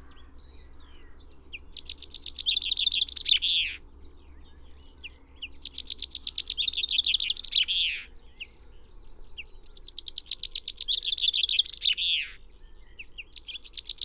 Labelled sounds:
Common Chaffinch (Fringilla coelebs)